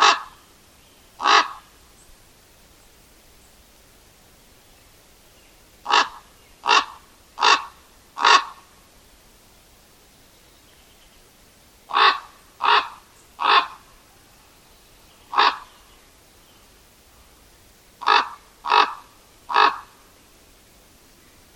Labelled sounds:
Northern Raven (Corvus corax)
- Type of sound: call